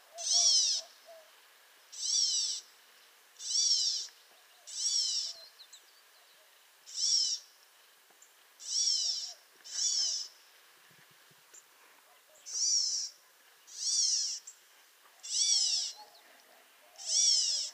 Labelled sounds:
California Gnatcatcher (Polioptila californica)
- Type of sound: call